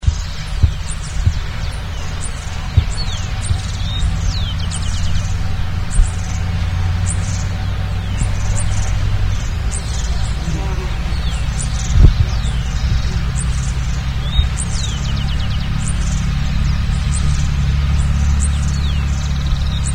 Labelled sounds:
Lesser Violetear (Colibri cyanotus)
- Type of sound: song
- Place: San Bernardo (Cundinamarca), Colombia
- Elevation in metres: 2500
- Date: 2008-08-03 07:05